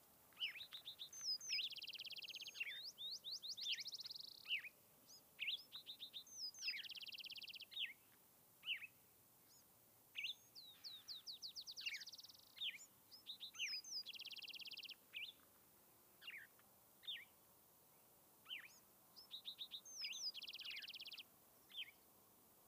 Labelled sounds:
Grey Vireo (Vireo vicinior)
- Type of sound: song